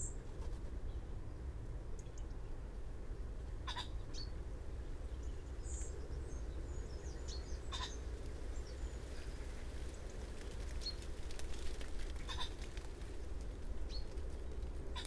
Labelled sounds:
Common Pheasant (Phasianus colchicus)
- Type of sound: call